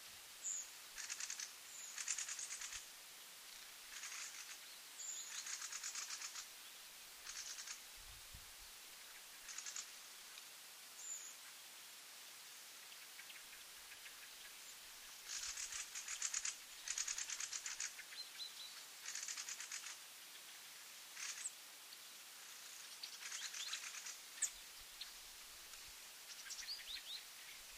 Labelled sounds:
Mistle Thrush (Turdus viscivorus)